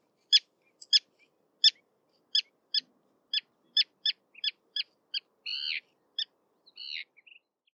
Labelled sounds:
Common Tern (Sterna hirundo)
- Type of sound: call
- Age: adult
- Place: Daviaud im022, France
- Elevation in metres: 0
- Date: 2023-04-25 09:00